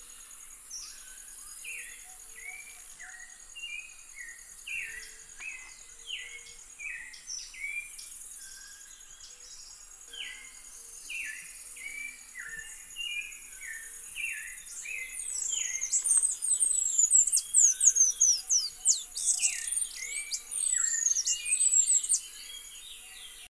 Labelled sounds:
Band-tailed Barbthroat (Threnetes ruckeri)
- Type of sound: song